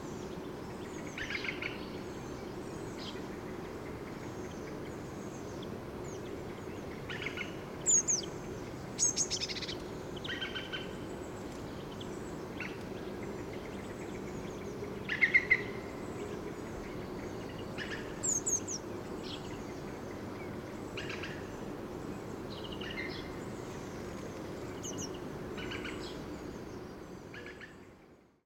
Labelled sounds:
European Green Woodpecker (Picus viridis)
- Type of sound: call